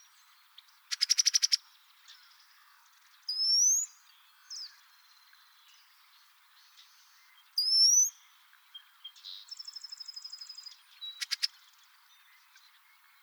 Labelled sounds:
Brown-headed Cowbird (Molothrus ater)
- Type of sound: call